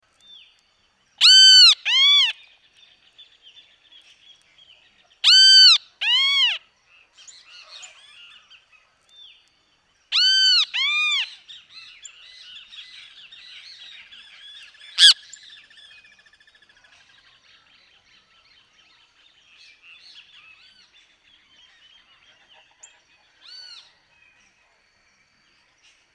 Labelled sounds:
Great Kiskadee (Pitangus sulphuratus)
- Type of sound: call
- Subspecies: maximiliani
- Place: Pousada Piuval, Transpantaneira km 12, MT, Brazil
- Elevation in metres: 120
- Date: 2012-10-12 07:00
- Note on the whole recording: natural vocalization; calls from a bird perched high in a large tree at the edge of the pousada